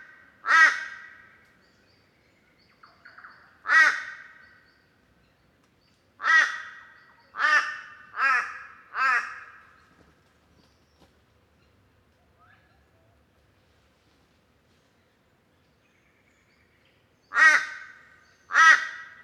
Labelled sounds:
Torresian Crow (Corvus orru)
- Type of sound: call